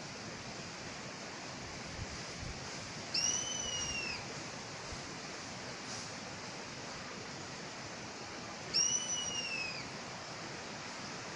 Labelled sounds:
Rusty-margined Flycatcher (Myiozetetes cayanensis)
- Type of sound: song